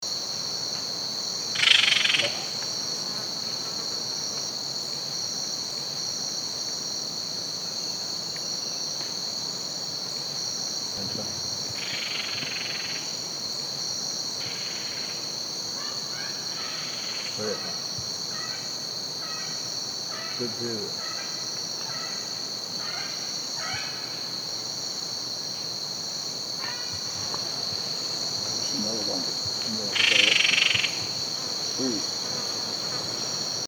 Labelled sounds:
Pale Cicadabird (Edolisoma ceramense)
- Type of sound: call
- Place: Seram: Trans-Seram Highway, just below pass towards Ambon, Indonesia
- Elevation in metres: 1100
- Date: 2012-08-26 09:35
- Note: Small group of birds high in one of the taller trees: same group as for XC127412